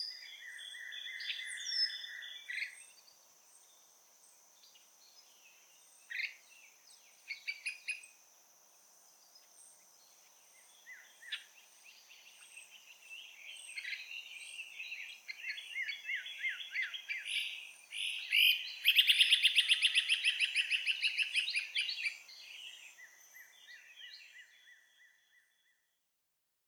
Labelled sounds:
Great Crested Flycatcher (Myiarchus crinitus)
- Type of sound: call